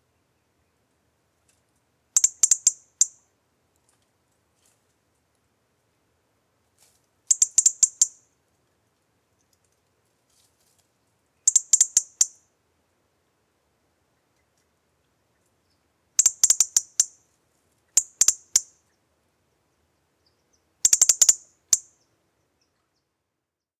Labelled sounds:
European Robin (Erithacus rubecula)
- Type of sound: call